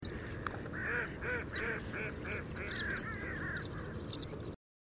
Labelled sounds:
Mallard (Anas platyrhynchos)
- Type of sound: call
- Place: Versailleux, Ain, Auvergne-Rhône-Alpes, France
- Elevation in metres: 280
- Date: 2018-11-03 17:30